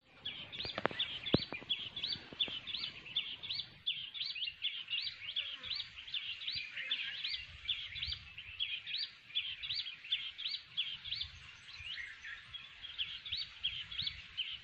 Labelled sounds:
Bronzy Sunbird (Nectarinia kilimensis)
- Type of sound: call, song
- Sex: male
- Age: adult
- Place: Mandegee farm, oloitoktok, Kenya
- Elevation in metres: 1500
- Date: 2021-02-20 11:40
- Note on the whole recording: on a tree at the bank of the tsavo river